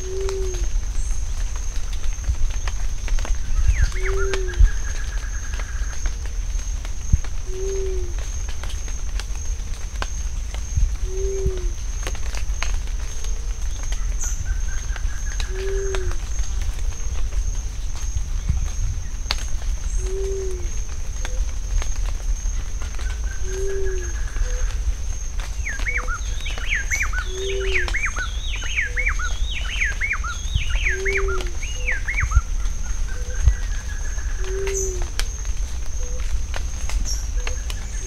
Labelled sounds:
Ruddy Quail-Dove (Geotrygon montana)
- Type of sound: song